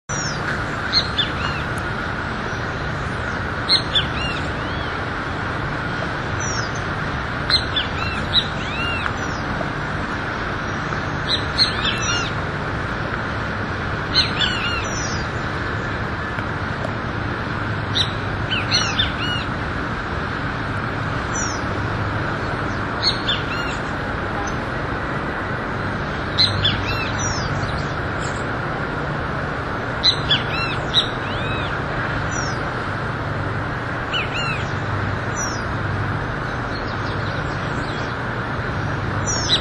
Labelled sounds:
Great Kiskadee (Pitangus sulphuratus)
- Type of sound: song
- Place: Yumbo, Valle Del Cauca, Colombia
- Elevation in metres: 1100
- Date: 2014-05-21 08:30